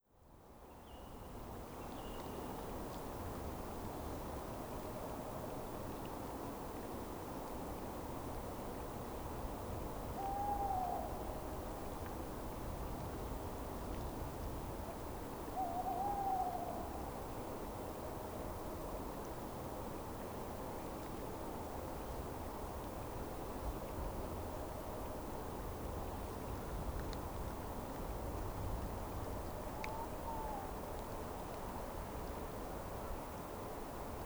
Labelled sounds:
Tawny Owl (Strix aluco)
- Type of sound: aberrant, call, song
- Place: Nenzing, Bludenz District, Vorarlberg, Austria
- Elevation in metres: 950
- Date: 2024-03-14 19:00
- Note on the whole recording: with a Morepork - like call at (0:28) and (1:40) , female ? how many individuals ? wSNR 22db(ISO/ITU)